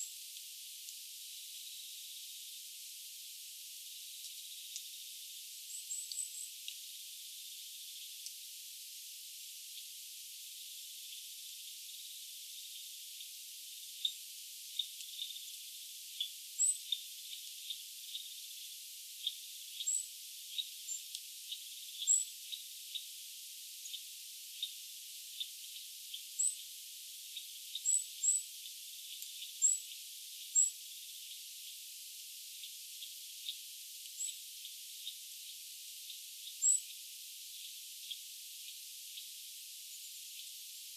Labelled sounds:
Goldcrest (Regulus regulus)
- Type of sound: call